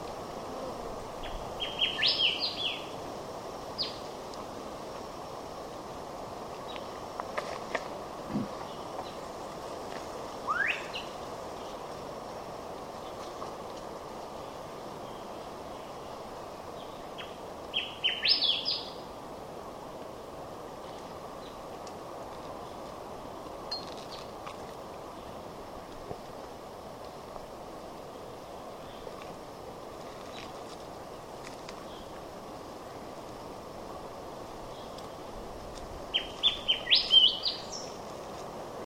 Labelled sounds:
Fiji Whistler (Pachycephala vitiensis)
- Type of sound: call, song
- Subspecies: kandavensis
- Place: Matana Dive Resort, Kadavu Province, Eastern Division, Fiji
- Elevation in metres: 30
- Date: 2015-09-18 10:00
- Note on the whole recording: Now lumped back in Fiji Whistler, which I don't think is correct